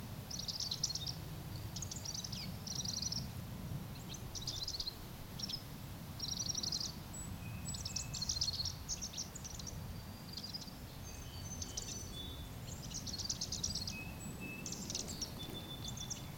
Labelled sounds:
Dark-eyed Junco (Junco hyemalis)
- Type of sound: song
- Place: Heenan-Menfi Memorial Airport (near Norfolk), Norfolk County, Massachusetts, United States
- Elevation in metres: 40
- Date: 2020-03-22 09:00
- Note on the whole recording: High-pass filter with 750Hx cutoff and 6dB rolloff